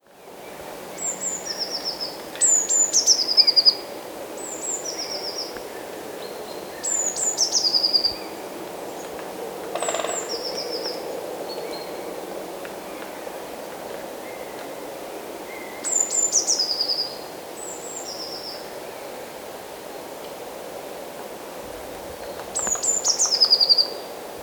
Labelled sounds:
Eurasian Blue Tit (Cyanistes caeruleus)
- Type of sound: song
- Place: Tychy, Tychy, śląskie, Poland
- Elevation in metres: 280
- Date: 2019-02-07 10:30
- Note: Mixed forest, high pass filter 700 Hz. ZOOM H1